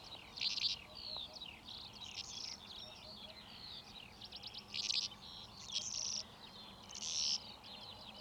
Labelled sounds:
Calandra Lark (Melanocorypha calandra)
- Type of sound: flight call
- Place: Réserve Naturelle des Coussouls de Crau, Saint Martin de Crau, Provence, France
- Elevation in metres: 20
- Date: 2023-04-29 09:00